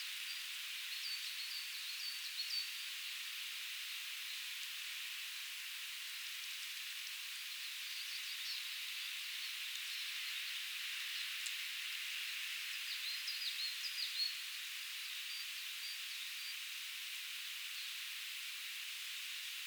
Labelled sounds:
Coal Tit (Periparus ater)
- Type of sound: song